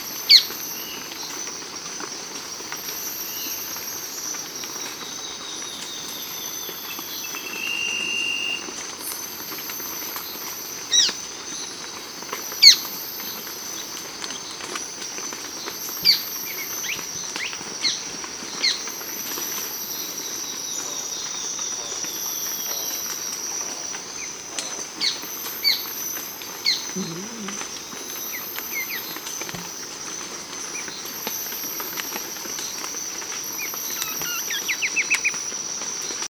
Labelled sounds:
White-flanked Antwren (Myrmotherula axillaris)
- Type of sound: call